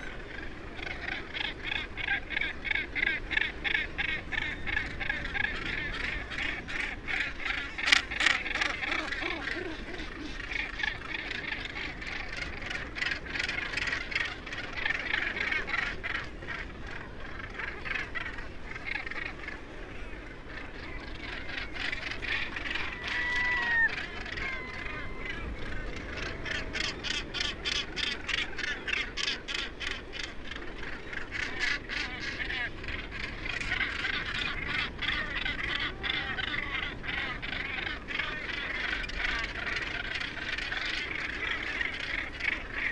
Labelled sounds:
Northern Gannet (Morus bassanus)